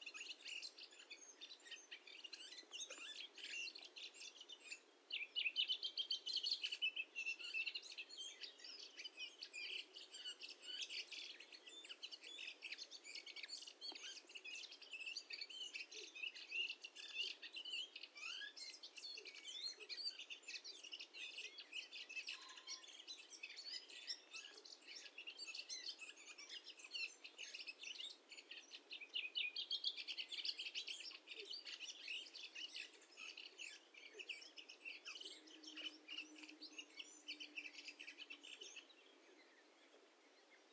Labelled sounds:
Redwing (Turdus iliacus)
- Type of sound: song